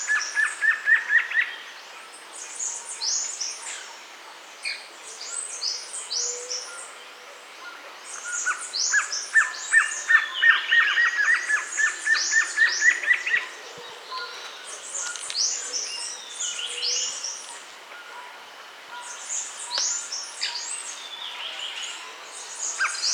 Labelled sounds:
Black-crested Antshrike (Sakesphorus canadensis)
- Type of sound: song